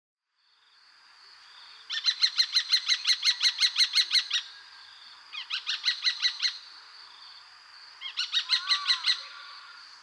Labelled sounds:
Common Kestrel (Falco tinnunculus)